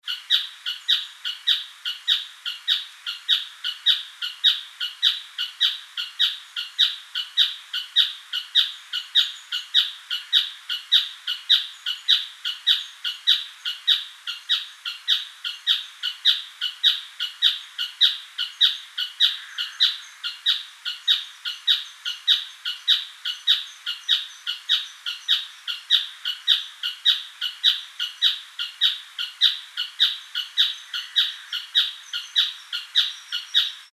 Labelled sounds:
Magellanic Tapaculo (Scytalopus magellanicus)
- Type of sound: song
- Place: Cerro Nielol, Temuco, IX Region, Chile
- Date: 2005-11-18